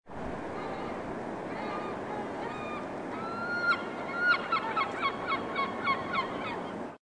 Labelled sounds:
Yellow-legged Gull (Larus michahellis)
- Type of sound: song
- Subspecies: atlantis
- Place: Montaña Clara, Lanzarote, Las Palmas, Canary Islands, Spain
- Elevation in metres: 200
- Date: 2020-01-15 06:00